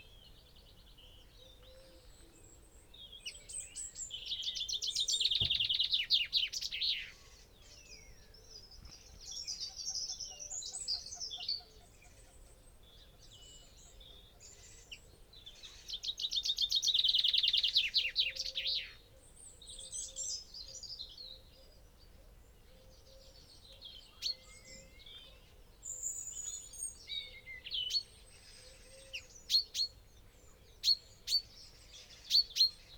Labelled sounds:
Common Chaffinch (Fringilla coelebs)